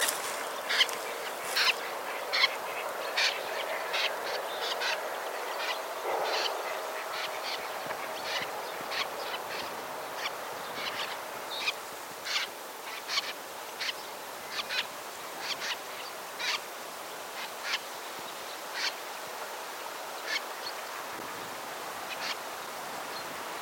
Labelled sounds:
Common Snipe (Gallinago gallinago)
- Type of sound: flight call
- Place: Müntschemier, Erlach District, Canton of Bern, Switzerland
- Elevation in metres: 440
- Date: 2019-10-18 14:30